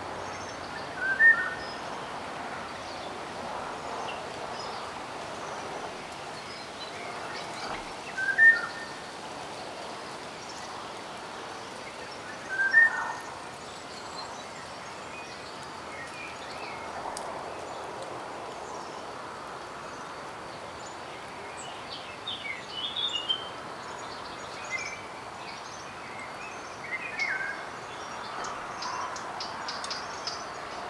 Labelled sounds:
Eurasian Golden Oriole (Oriolus oriolus)